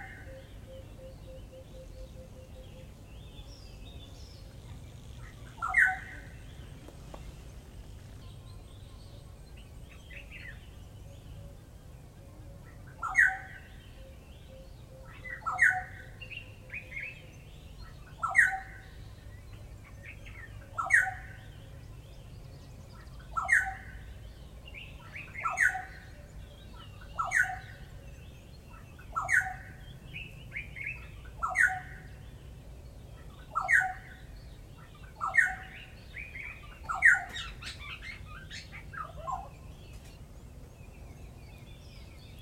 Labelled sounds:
Black-headed Oriole (Oriolus larvatus)
- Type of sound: song